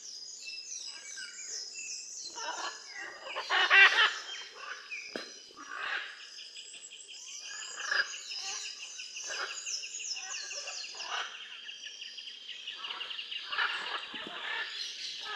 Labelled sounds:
Blue-and-yellow Macaw (Ara ararauna)
- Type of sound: call